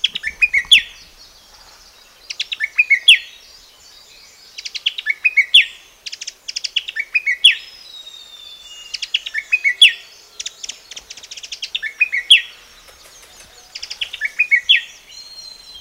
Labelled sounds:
Archbold's Newtonia (Newtonia archboldi)
- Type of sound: song